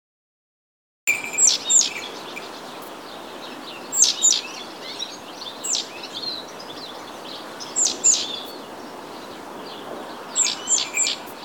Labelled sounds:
Great Tit (Parus major)
- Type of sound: call
- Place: Great Britain (near Saint Mellons), Cardiff, Wales, United Kingdom
- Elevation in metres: 10
- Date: 2021-01-25 11:20
- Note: Unmodified. Habitat: singing from tree, approx 400m from lake in urban parkland. Unusual call, possible Great Tit. Behaviour unknown, Bird unseen. Plumage, age, sex, condition unknown (bird unseen). light/conditions: Dry and clear